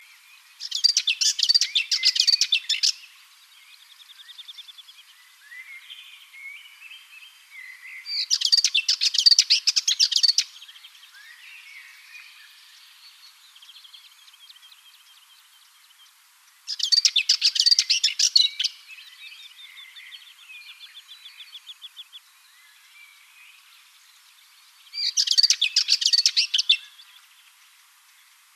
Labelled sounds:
Eastern Subalpine Warbler (Curruca cantillans)
- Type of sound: song
- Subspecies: albistriata
- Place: Lesvos, North Aegean, Egeo, Greece
- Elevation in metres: 50
- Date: 2014-04-26 10:00
- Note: same bird as XC176962. Mediterranean scrubland/maquis vegetation on stony slope near coast